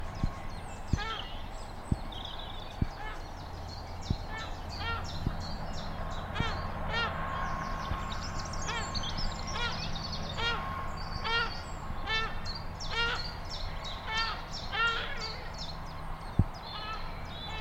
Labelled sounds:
Lesser Black-backed Gull (Larus fuscus)
- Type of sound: call, song
- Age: adult
- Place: Palmarsh (near Hythe), Kent, England, United Kingdom
- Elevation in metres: 0
- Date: 2023-04-28 08:00
- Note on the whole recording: Calls, long calls